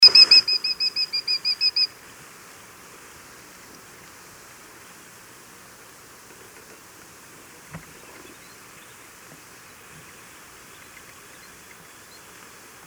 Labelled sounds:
Paramo Tapaculo (Scytalopus opacus)
- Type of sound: call, various female calls
- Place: Ecuador Morona-Santiago: Páramo de Matanga, Ecuador
- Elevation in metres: 3100
- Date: 1992-11-14 17:00